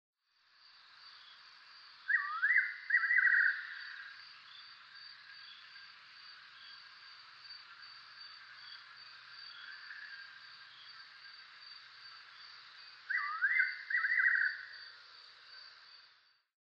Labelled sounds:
Fiery-necked Nightjar (Caprimulgus pectoralis)